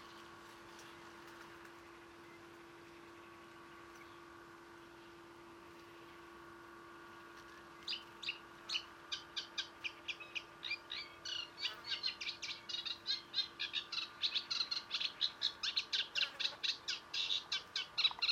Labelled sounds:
African Reed Warbler (Acrocephalus baeticatus)
- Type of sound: song